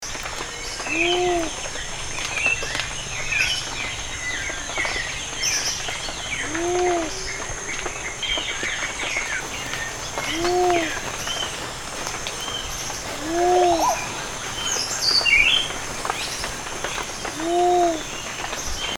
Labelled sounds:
Grey-headed Dove (Leptotila plumbeiceps)
- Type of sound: call
- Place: Los Chiles, Provincia de Alajuela, Costa Rica
- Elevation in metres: 50
- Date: 2019-07-18 07:00